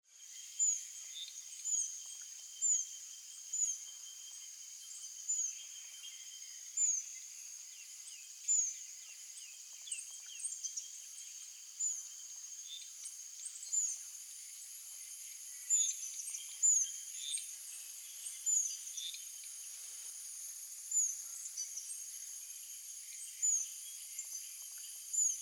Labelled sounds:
Black-crowned Waxbill (Estrilda nonnula)
- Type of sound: call
- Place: Mubwindi trail, Ruhija, Bwindi Impenetrable Forest, Uganda
- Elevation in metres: 2200
- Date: 2015-02-27 11:58
- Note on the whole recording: One or two individals calling from the grass. Habitat: swamp, primary montane forest